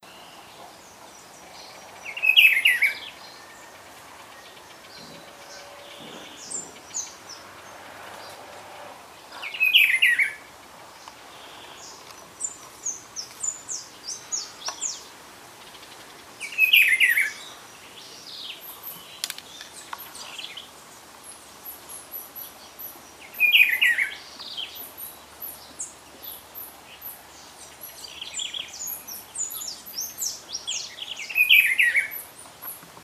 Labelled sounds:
Rufous-browed Peppershrike (Cyclarhis gujanensis)
- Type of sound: song
- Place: Pousada Magia do Verde, Lagoa Seca, Paraíba, Brazil
- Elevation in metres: 600
- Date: 2011-07-21 08:10